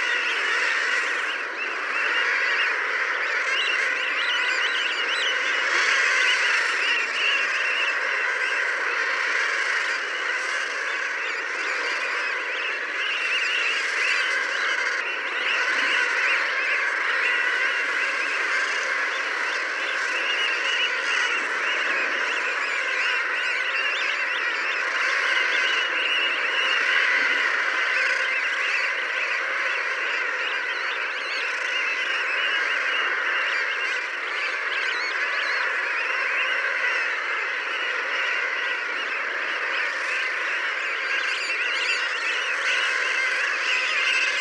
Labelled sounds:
Common Murre (Uria aalge)
- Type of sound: call